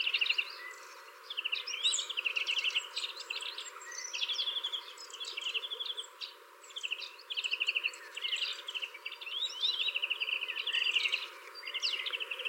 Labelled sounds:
European Greenfinch (Chloris chloris)